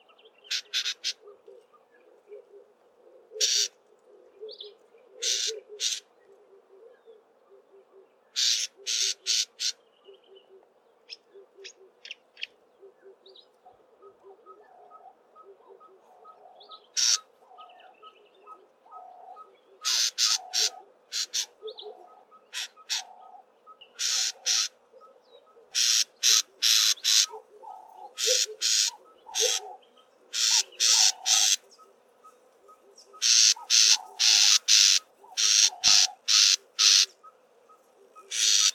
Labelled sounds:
Marsh Warbler (Acrocephalus palustris)
- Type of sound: alarm call, imitation, song, mimicry/imitation
- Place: Makana Local Municipality (near Makhanda), Western District, Eastern Cape, South Africa
- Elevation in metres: 420
- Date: 2022-03-23 08:30